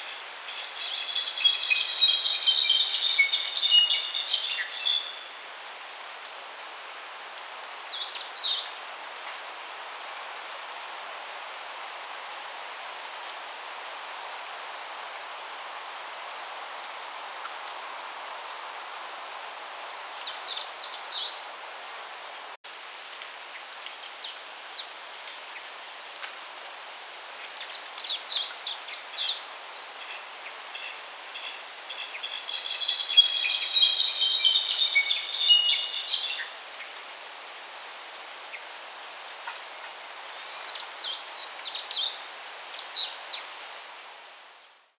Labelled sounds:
Greenish Elaenia (Myiopagis viridicata)
- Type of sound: call